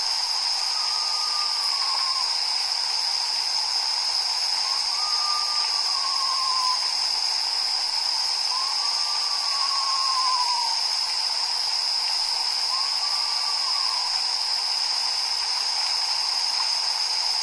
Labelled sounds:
Eastern Screech Owl (Megascops asio)
- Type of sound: song